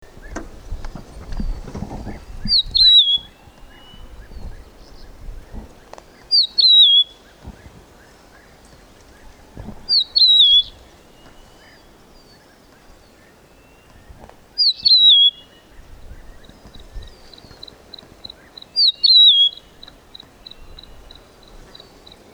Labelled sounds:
Rufous-naped Lark (Mirafra africana)
- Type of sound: call
- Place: Brabant, Bainsvlei gravel rd, Bloemfontein, Free State, South Africa
- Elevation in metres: 1400
- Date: 2021-10-31 09:00